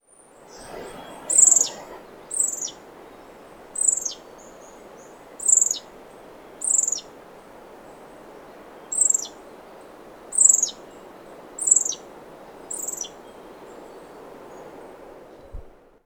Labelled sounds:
Mountain Wren (Troglodytes solstitialis)
- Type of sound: call
- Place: Manu National Park (near Pilco Grande), Provincia de Paucartambo, Cuzco, Peru
- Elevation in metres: 2700
- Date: 2021-09-20 16:30